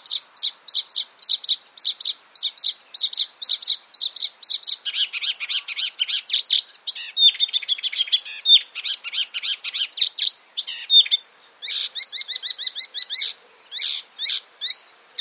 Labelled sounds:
Icterine Warbler (Hippolais icterina)
- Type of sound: song